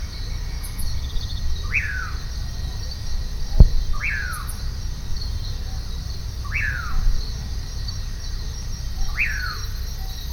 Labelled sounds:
Pauraque (Nyctidromus albicollis)
- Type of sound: song
- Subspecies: albicollis
- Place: Maquengue Falls Resort, Costa Rica
- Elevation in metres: 900
- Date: 2022-04-10 19:00